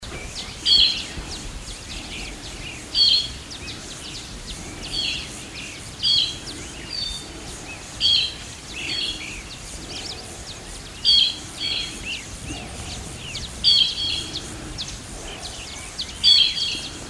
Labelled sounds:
Andean Slaty Thrush (Turdus nigriceps)
- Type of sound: call
- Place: Chuquisaca: Virquipampa Campamento, 14.2 km SE Padilla, 2770 m, Bolivia
- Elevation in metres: 2630
- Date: 2023-01-17 05:45